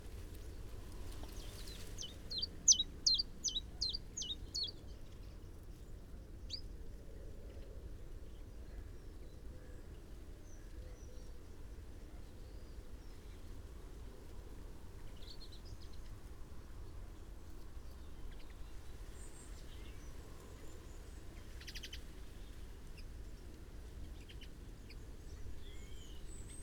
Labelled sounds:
Common Chiffchaff (Phylloscopus collybita)
- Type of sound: call, song
- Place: Ryedale District (near Helperthorpe), North Yorkshire, England, United Kingdom
- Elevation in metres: 80
- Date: 2016-09-28 07:06